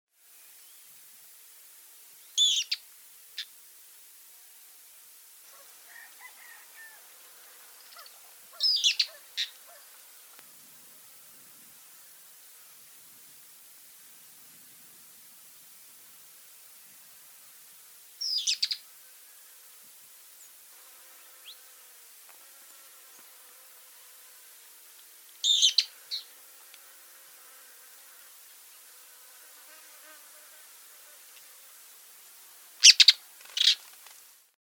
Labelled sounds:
Tumbesian Tyrannulet (Phaeomyias tumbezana)
- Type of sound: song
- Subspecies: inflava
- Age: adult
- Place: Chao, Peru
- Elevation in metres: 20
- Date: 2004-10-22 10:30
- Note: Daytime calls from a pair duetting. Edited to remove competing loud sounds, so spaces between vocalizations are not natural. Coastal short Acacia thicket amid sand dunes